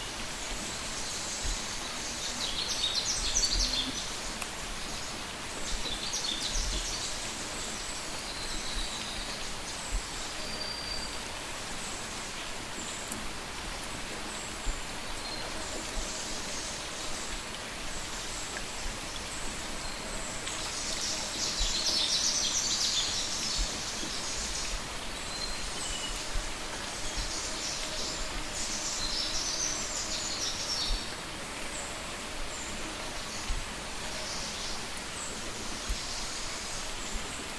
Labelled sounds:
Chestnut-faced Babbler (Zosterornis whiteheadi)
- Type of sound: call